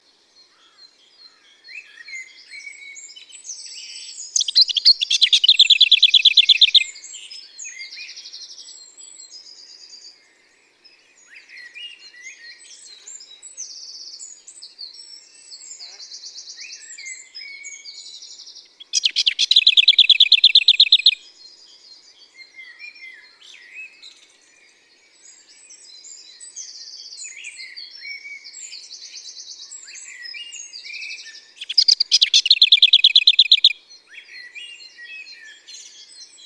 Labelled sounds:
Lesser Whitethroat (Curruca curruca)
- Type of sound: song
- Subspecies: curruca
- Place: Krimbos, De Cocksdorp, Texel, Netherlands
- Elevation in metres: 0
- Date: 2014-04-11 07:00